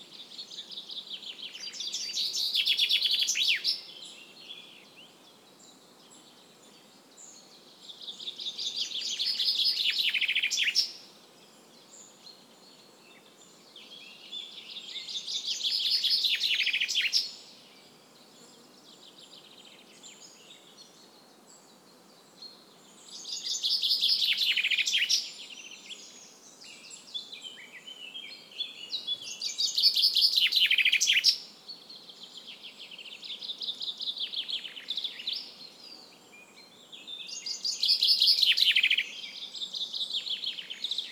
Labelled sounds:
Common Chaffinch (Fringilla coelebs)
- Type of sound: song